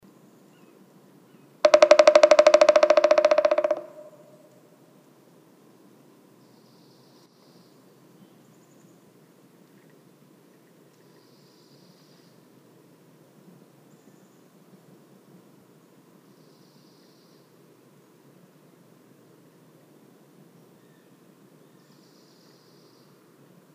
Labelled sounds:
Pileated Woodpecker (Dryocopus pileatus)
- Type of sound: drumming
- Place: Cummington, Hampshire Co., Massachusetts, United States
- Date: 2010-04-02 11:00